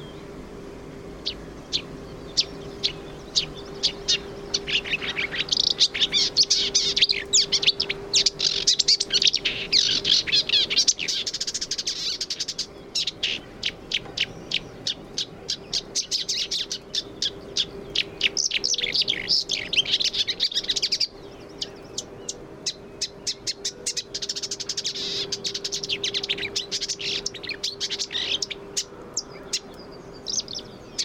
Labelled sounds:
Marsh Warbler (Acrocephalus palustris)
- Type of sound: song